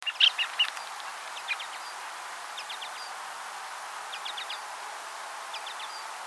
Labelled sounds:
American Goldfinch (Spinus tristis)
- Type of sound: flight call
- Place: Smith Bybee Wetlands, North Portland, Multnomah County, Oregon, United States
- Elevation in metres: 0
- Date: 2019-08-31 13:00